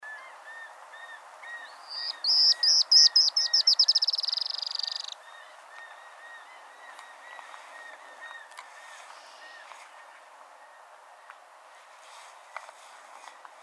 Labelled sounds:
Scribble-tailed Canastero (Asthenes maculicauda)
- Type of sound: song
- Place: Pongo, La Paz Department, Bolivia
- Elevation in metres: 3700
- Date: 2009-09-24 10:00
- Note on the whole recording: Response to playback from a bird sitting on a rock amid Ichu grass on semi-humid puna slope